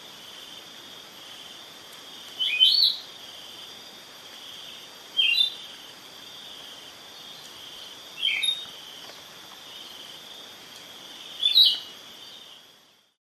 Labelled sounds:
Andean Solitaire (Myadestes ralloides)
- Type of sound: song